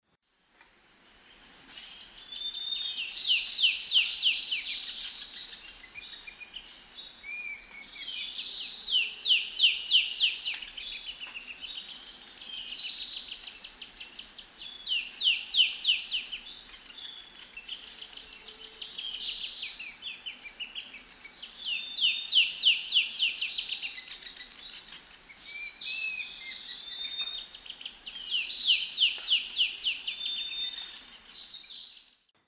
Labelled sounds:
Russet Antshrike (Thamnistes anabatinus)
- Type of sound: call, song
- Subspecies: intermedius
- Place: Esmeraldas: Playa de Oro, village and vicinity, Río Santiago, Ecuador
- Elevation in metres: 130
- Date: 1997-08-12
- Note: Moore et al. 2013: Bird Sounds of Ecuador DVD Agitated pair near nest